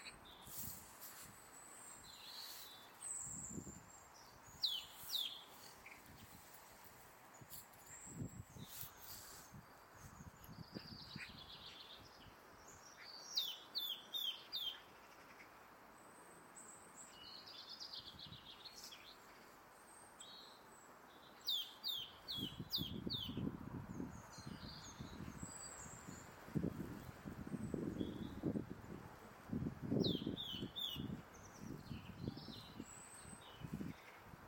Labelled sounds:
Eurasian Nuthatch (Sitta europaea)
- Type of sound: call